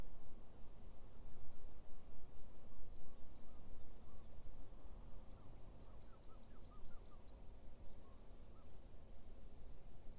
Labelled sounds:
Common Shelduck (Tadorna tadorna)
- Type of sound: call, flight call, nocturnal flight call
- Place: Flamborough, East Riding of Yorkshire, England, United Kingdom
- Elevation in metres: 50
- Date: 2023-05-02 22:46